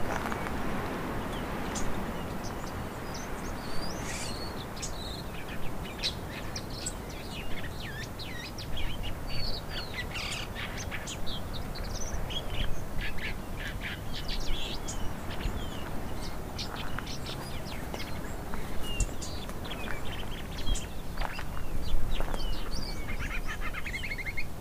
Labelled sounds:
White-banded Mockingbird (Mimus triurus)
- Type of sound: song